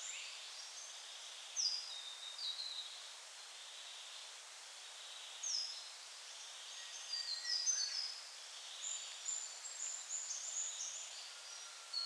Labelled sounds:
Paradise Riflebird (Ptiloris paradiseus)
- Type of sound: call